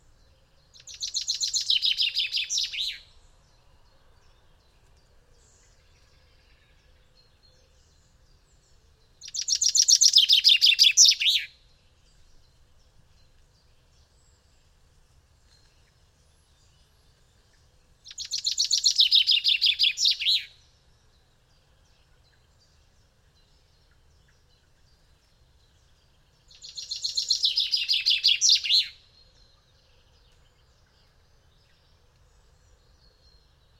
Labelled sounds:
Common Chaffinch (Fringilla coelebs)
- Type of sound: song
- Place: F44 - LA-CHAPELLE-SUR-ERDRE, center, France
- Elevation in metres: 30
- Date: 2017-06-05 06:30
- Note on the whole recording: wildtronics mono amplified DR05 AUDACITY AMPLIFIED y aufilter